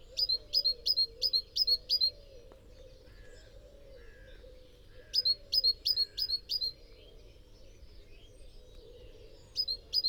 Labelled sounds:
Great Tit (Parus major)
- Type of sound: call